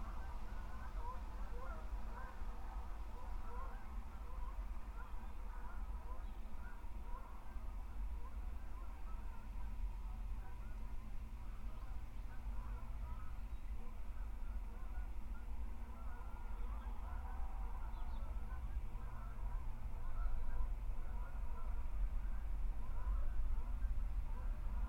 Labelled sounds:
Canada Goose (Branta canadensis)
- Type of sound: nocturnal flight call